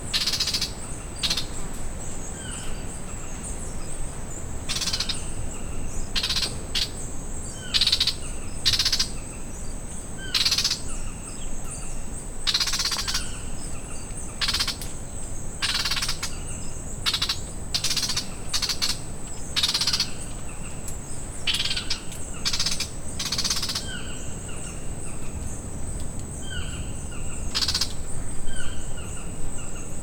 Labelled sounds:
Bay Wren (Cantorchilus nigricapillus)